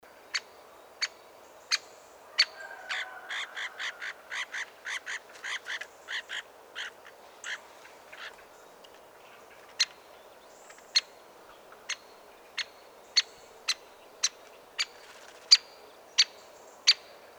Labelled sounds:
Great Spotted Woodpecker (Dendrocopos major)
- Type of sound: alarm call, call
- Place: El Baix Llobregat (near Abrera), Barcelona, Catalunya, Spain
- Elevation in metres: 90
- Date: 2018-01-13 09:00